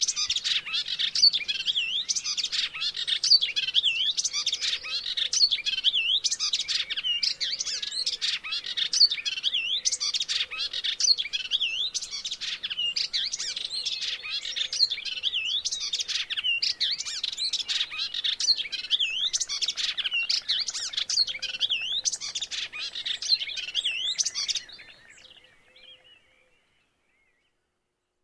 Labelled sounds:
Melodious Warbler (Hippolais polyglotta)
- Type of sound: song
- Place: Marais-Vernier, Eure, Normandie, France
- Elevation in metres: 0
- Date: 2019-05-23 21:30